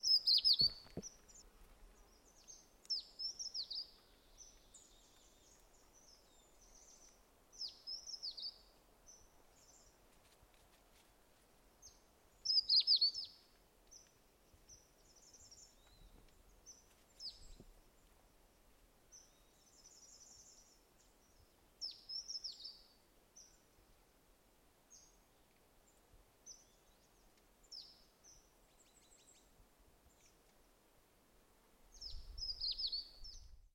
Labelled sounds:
Chestnut-headed Tesia (Cettia castaneocoronata)
- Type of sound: song
- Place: Mindat, Chin State, Myanmar
- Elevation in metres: 2600
- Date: 2016-03-30 16:00
- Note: Singing from edge of dense roadside weeds. Seen as came right out onto edge